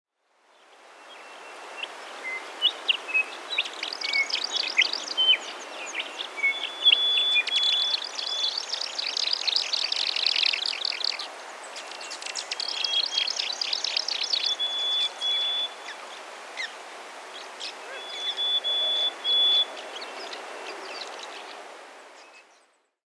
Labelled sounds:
White-winged Fairywren (Malurus leucopterus)
- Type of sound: song
- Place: Stud Creek, Sturt National Park, New South Wales, Australia
- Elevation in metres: 120
- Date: 2020-08-28 10:00